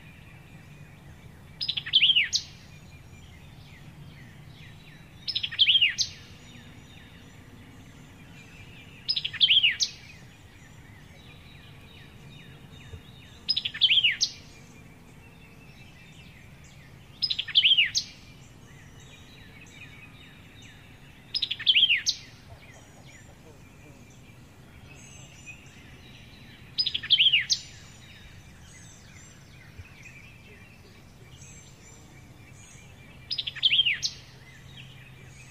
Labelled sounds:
White-eyed Vireo (Vireo griseus)
- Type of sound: song
- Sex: male
- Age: adult
- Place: Wheeler National Wildlife Refuge, Morgan County, Alabama, United States
- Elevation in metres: 170
- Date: 2020-04-06 10:30
- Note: Singing bird in small tree at edge of slough. Bird was about 25 feet from the recordist